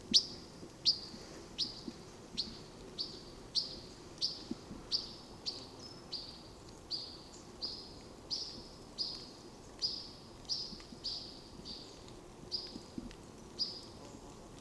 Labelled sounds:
European Pied Flycatcher (Ficedula hypoleuca)
- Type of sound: call
- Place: Arrondissement de Mont-de-Marsan (near Arx), Landes, Nouvelle-Aquitaine, France
- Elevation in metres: 140
- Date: 2022-08-25 10:00